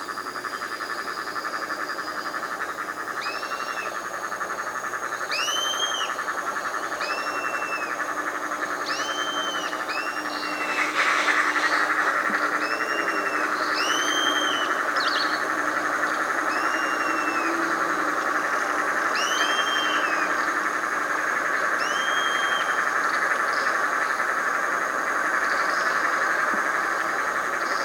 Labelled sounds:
Greater Ani (Crotophaga major)
- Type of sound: chorus